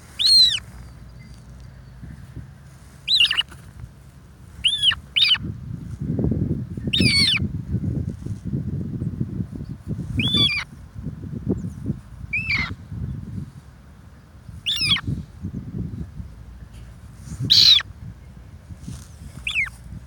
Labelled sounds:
Dunlin (Calidris alpina)
- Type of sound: alarm call